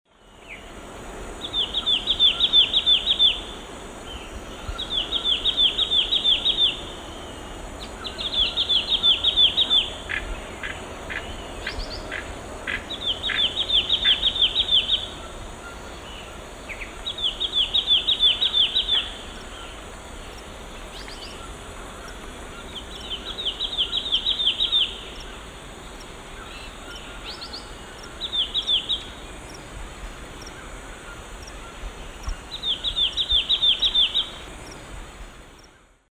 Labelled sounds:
Lemon-chested Greenlet (Hylophilus thoracicus)
- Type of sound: song
- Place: Orellana: 'Maxus' road km 37 (27 km SSE Pompeya), Ecuador
- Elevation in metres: 275